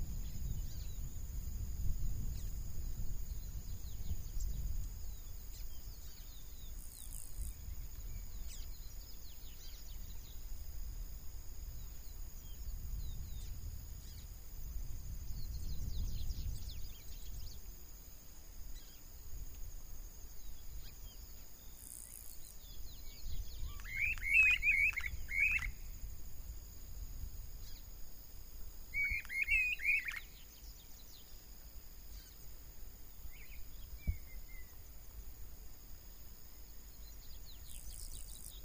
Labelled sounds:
Streamer-tailed Tyrant (Gubernetes yetapa)